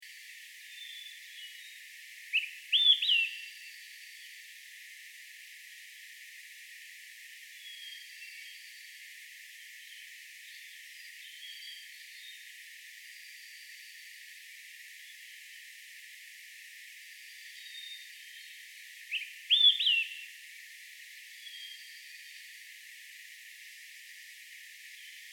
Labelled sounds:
Olive-sided Flycatcher (Contopus cooperi)
- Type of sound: song
- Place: Forest Road 5N10, Six Rivers National Forest, Humboldt County, California, United States
- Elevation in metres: 1315
- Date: 2012-06-20
- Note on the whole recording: Unsolicited vocalizations from unseen bird in montane coniferous forest. Filtered out low frequency sounds but did not alter tempo